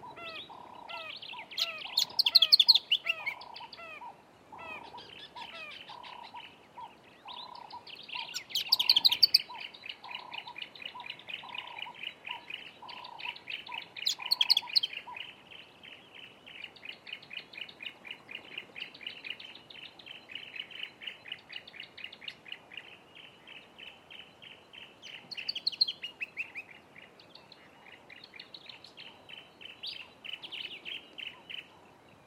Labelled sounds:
Chestnut-vented Warbler (Curruca subcoerulea)